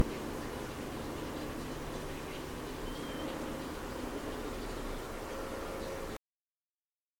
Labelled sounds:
European Golden Plover (Pluvialis apricaria)
- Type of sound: nocturnal flight call
- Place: West Ealing, Greater London, England, United Kingdom
- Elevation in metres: 40
- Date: 2021-07-22 23:06
- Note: High Pass Filter at 1200KHz